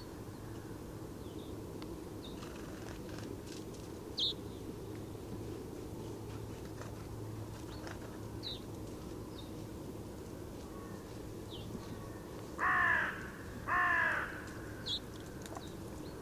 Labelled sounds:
Carrion Crow (Corvus corone)
- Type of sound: call